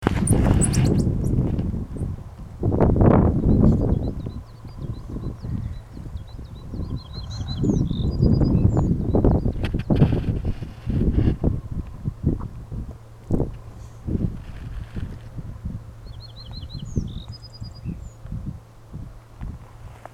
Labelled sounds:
Little Bunting (Emberiza pusilla)
- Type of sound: song
- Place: Khonuu, Momskiy Natsional'nyy Ulus, Respublika Sakha (Yakutiya), Russian Federation
- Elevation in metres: 200
- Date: 2021-06-08 09:00